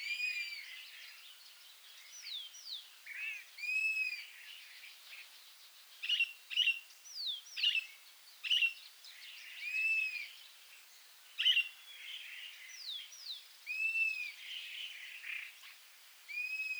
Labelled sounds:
Dusky-capped Flycatcher (Myiarchus tuberculifer)
- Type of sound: call